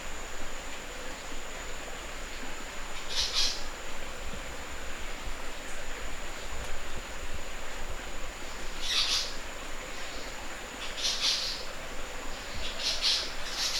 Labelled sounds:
Rarotonga Monarch (Pomarea dimidiata)
- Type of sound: call, song
- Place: Takitumu District, Rarotonga, Cook Islands, New Zealand
- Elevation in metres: 70
- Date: 2013-03-16 09:00
- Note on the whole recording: Easily observed within conservation area